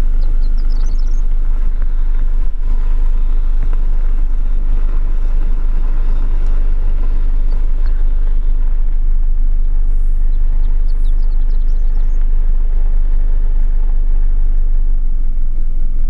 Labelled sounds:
Horned Lark (Eremophila alpestris)
- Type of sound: song